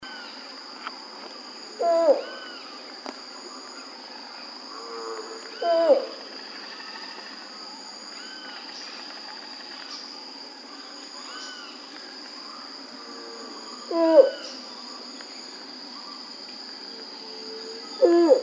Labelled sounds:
Zigzag Heron (Zebrilus undulatus)
- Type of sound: song
- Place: 10 km S Pocone on Transpantaneira, Mato Grosso, Brazil
- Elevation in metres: 115
- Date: 2011-02-22 17:55
- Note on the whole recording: Response to playback from presumed male perched about 2-5m above water in flooded blackwater woodland. Rather close (12m off mic). When flies, a white patch noticed in carpal area. Note change in voice at 1:30 . Photo: